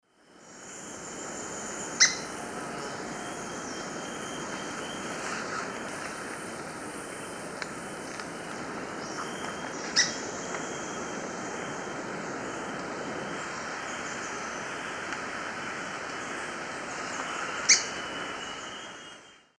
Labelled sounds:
White-throated Spadebill (Platyrinchus mystaceus)
- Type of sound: call
- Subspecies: zamorae
- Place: Napo: Volcán Sumaco, Ecuador
- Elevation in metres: 1550